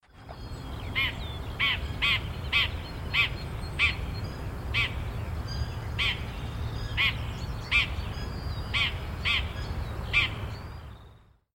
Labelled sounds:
Red-backed Shrike (Lanius collurio)
- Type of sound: call
- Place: Berlin, Berlin, Germany
- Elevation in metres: 70
- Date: 2015-06-01 00:00